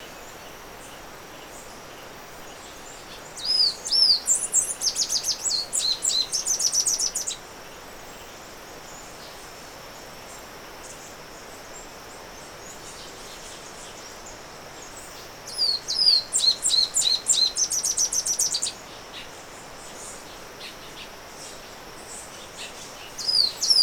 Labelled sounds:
Tricolored Brushfinch (Atlapetes tricolor)
- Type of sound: song
- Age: adult
- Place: Montezuma Rainforest Lodge, Pueblo Rico, Risaralda, Colombia
- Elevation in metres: 1350
- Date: 2021-07-15 17:40